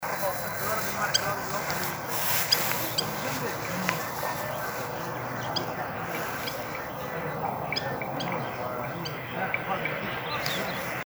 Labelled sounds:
Spur-winged Lapwing (Vanellus spinosus)
- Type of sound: flight call
- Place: Al Bairat (near Al Biirat), Al Qarna, Luxor Governorate, Egypt
- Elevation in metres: 80
- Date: 2022-01-24 06:00